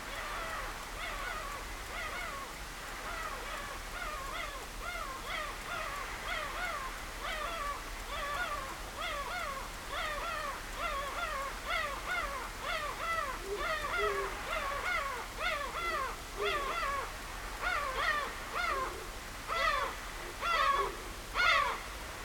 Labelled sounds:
Black-tailed Gull (Larus crassirostris)